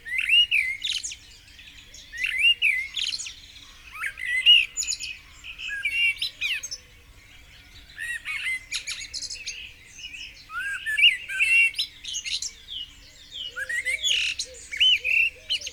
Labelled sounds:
Common Blackbird (Turdus merula)
- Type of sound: song